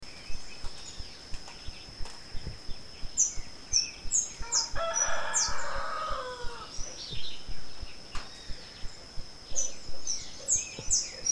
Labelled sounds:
Orange-headed Tanager (Thlypopsis sordida)
- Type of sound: song
- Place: Tres Marías, Formosa, Argentina
- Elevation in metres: 60
- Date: 2012-11-23 11:00